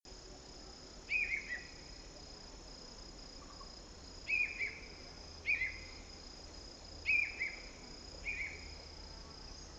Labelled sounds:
Sulawesi Serpent Eagle (Spilornis rufipectus)
- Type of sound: flight call
- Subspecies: rufipectus
- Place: Wuasa, near Lore Lindu NP, Central Sulawesi, Indonesia
- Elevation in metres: 1100
- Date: 2014-02-07 09:12
- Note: Near degraded forest patch in open agricultural habitat Rec. without external mic